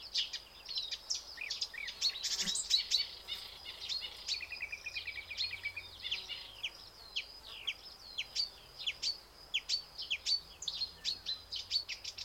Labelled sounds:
Marsh Warbler (Acrocephalus palustris)
- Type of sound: song